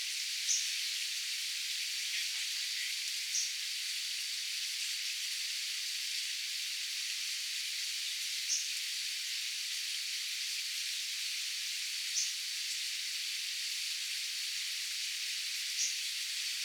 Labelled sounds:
Hainan Leaf Warbler (Phylloscopus hainanus)
- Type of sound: call
- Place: Hainan Sheng, China
- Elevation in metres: 850
- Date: 2018-12-02 12:00
- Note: road leading up to the "Twitter Valley" boardwalk of Jianfengling Nature Reserve in montane forest of Hainan: calls